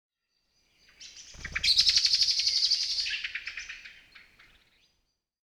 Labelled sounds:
Common Blackbird (Turdus merula)
- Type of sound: call
- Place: Salvezines, Aude, Occitanie, France
- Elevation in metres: 1100
- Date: 2022-02-27 18:45
- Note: r05 + esm aom5024